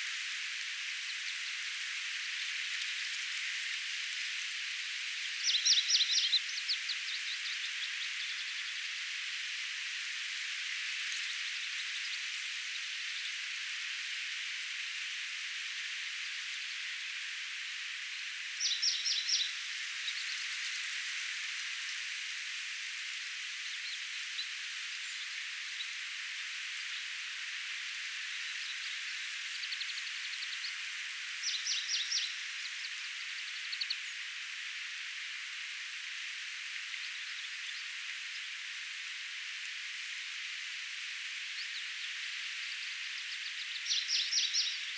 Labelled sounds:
Dusky Warbler (Phylloscopus fuscatus)
- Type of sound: song